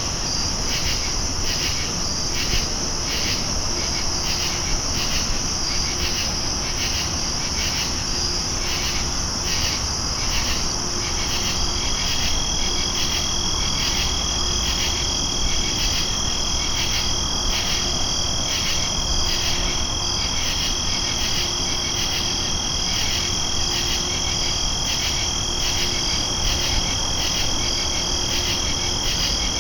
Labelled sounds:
Pine Tree Cricket (Oecanthus pini)
- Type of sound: calling song